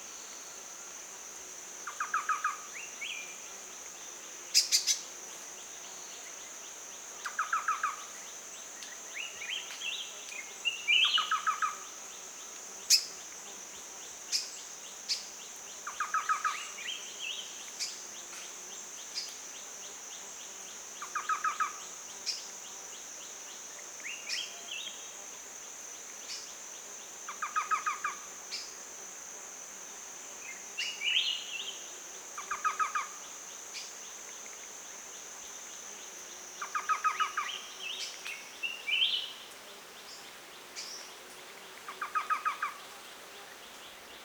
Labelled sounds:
Orange-breasted Trogon (Harpactes oreskios)
- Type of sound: song